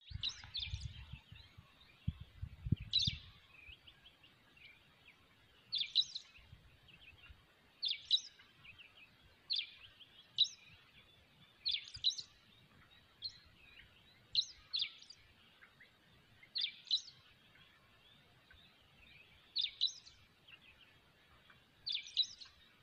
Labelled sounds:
Kenya Sparrow (Passer rufocinctus)
- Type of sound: call
- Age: adult
- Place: Road past Amboseli sopa lodge, Amboseli Np, Kenya
- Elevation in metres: 1300
- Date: 2020-11-06 9:26